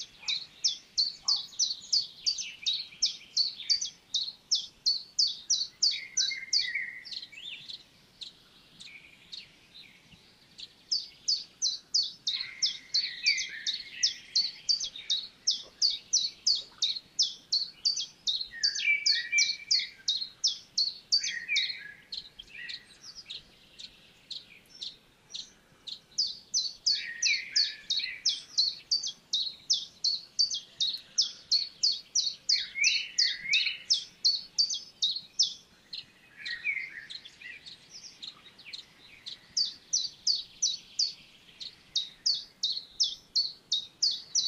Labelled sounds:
Common Chiffchaff (Phylloscopus collybita)
- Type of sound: song